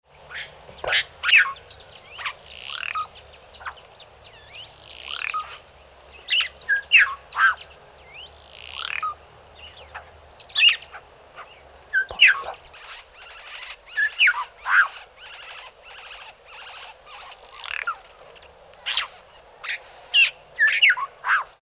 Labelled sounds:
Red-rumped Cacique (Cacicus haemorrhous)
- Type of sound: song
- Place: Puerto Iguazu-Hotel Los Pinos, Misiones, Argentina
- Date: 1984-10-18